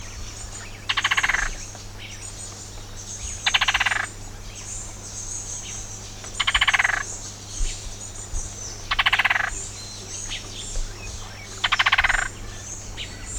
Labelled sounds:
Slaty Spinetail (Synallaxis brachyura)
- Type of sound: song
- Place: Bilsa Research Station, Ecuador
- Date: 2002-10-07 06:43
- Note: Perch height 2 m. Distance to mike: 3 m. Response to playback. Bird approached on playback. songs. Habitat: Evergreen foothill forest. Ref: EC04B17